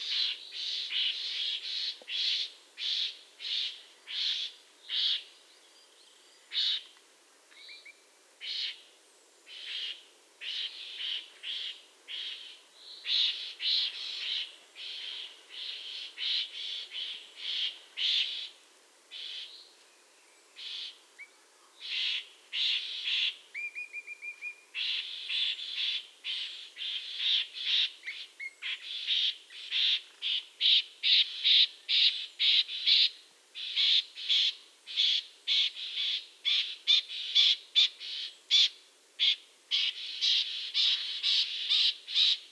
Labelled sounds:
Corsican Nuthatch (Sitta whiteheadi)